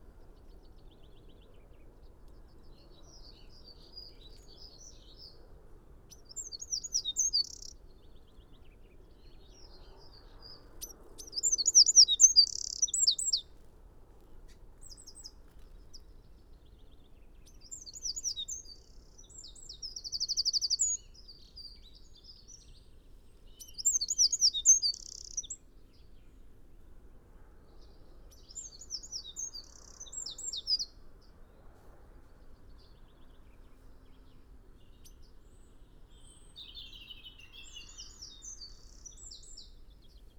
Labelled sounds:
Eurasian Wren (Troglodytes troglodytes)
- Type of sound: song